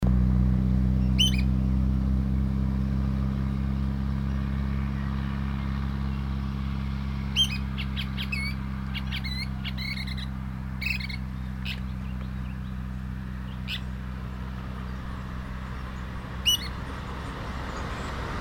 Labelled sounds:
Nutting's Flycatcher (Myiarchus nuttingi)
- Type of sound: call
- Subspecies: flavidior
- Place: La Paz, Honduras
- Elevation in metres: 1000
- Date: 2015-08-01 06:00